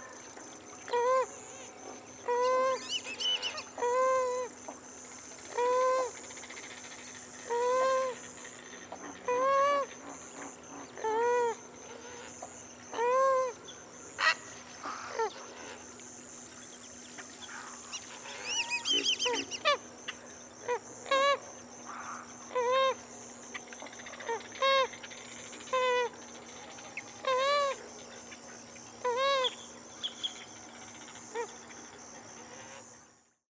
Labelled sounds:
Common Gallinule (Gallinula galeata)
- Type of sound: call